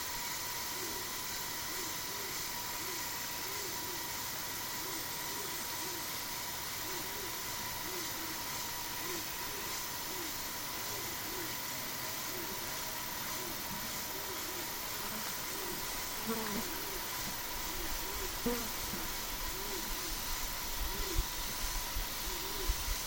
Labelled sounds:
Yellow-breasted Fruit Dove (Ptilinopus occipitalis)
- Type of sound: call
- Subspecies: occipitalis
- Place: Paranas, Samar, Eastern Visayas, Philippines
- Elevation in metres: 140
- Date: 2016-03-21 11:21